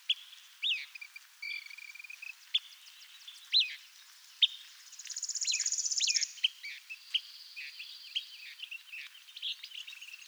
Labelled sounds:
Alder Flycatcher (Empidonax alnorum)